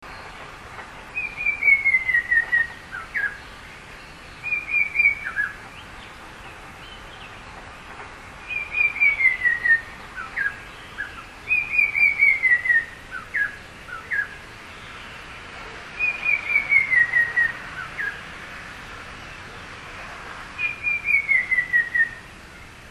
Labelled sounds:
Rüppell's Robin-Chat (Cossypha semirufa)
- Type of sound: song
- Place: Kitisuru, Nairobi, Kenya
- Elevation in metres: 1740
- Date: 2012-02-05 19:00